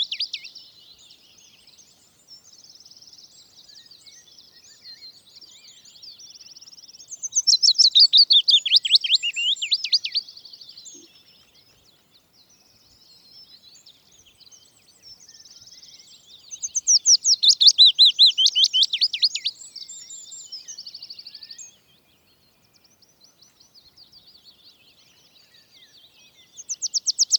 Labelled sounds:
Willow Warbler (Phylloscopus trochilus)
- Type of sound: song